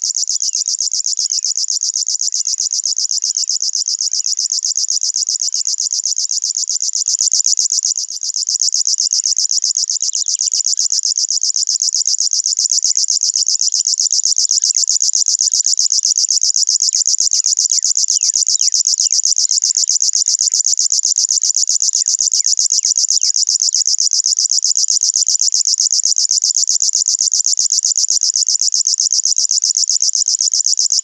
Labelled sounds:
River Warbler (Locustella fluviatilis)
- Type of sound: song